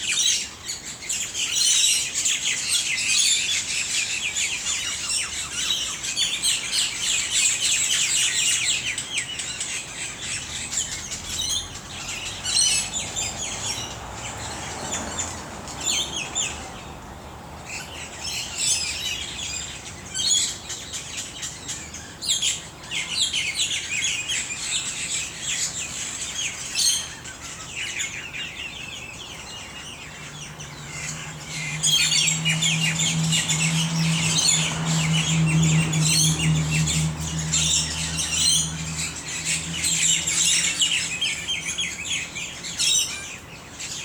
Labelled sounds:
Common Myna (Acridotheres tristis)